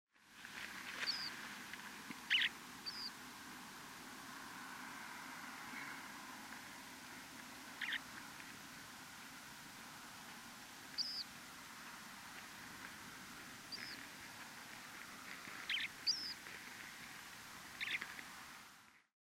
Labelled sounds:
Asian Short-toed Lark (Alaudala cheleensis)